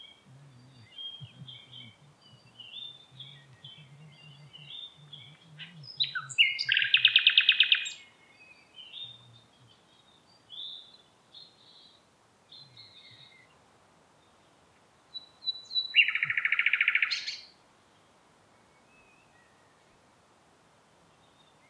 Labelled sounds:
Common Nightingale (Luscinia megarhynchos)
- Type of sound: song
- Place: Holmö by, Västerbottens län, Sweden
- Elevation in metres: 10
- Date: 2014-06-16 01:30
- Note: Bird singing very sporadically; 33 minutes recording collapsed into two strikes